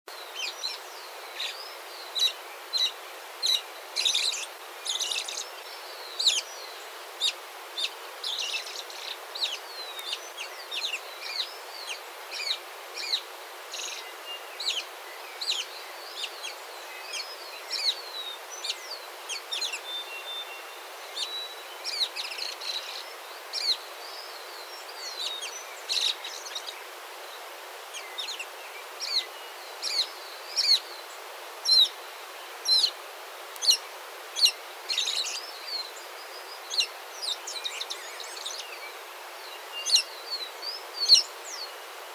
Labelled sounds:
Sooty Thrush (Turdus nigrescens)
- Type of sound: song
- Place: Trogon Lodge, W Cerro de la Muerte, San Jose Prov., Costa Rica
- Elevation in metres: 2475
- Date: 2001-03-22 05:15
- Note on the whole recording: Natural dawn song